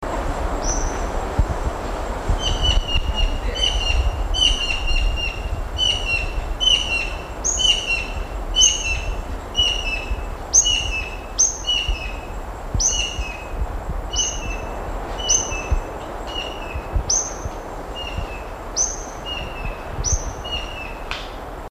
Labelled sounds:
Manus Fantail (Rhipidura semirubra)
- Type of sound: call
- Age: adult
- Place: Rapatona LLG (near Tong), Manus District, Manus Province, Papua New Guinea
- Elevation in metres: 0
- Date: 2003-03-31 08:30
- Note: Fairly common in the coconut understory on this small island, very noisy Melanesian Kingfisher race matthiae nearby